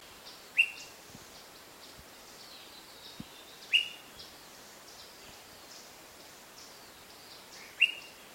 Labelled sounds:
Brown-crested Flycatcher (Myiarchus tyrannulus)
- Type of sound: song
- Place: Miramar, Chinandega, Nicaragua
- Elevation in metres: 460
- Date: 2016-11-06 08:00